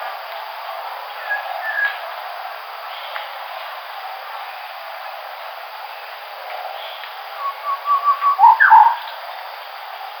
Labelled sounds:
Andaman Shama (Copsychus albiventris)
- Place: Manipur NP (aka Mt Harriet) - summit, India
- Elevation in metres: 361
- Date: 2022-03-14 12:11